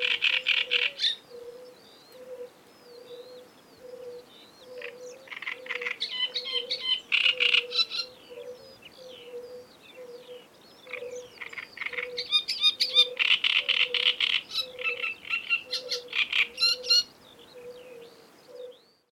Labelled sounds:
Great Reed Warbler (Acrocephalus arundinaceus)
- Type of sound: song